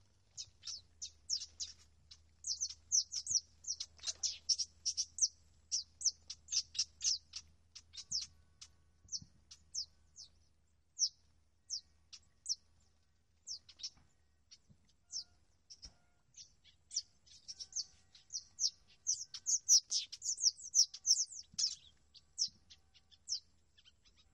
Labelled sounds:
Black-headed Weaver (Ploceus melanocephalus)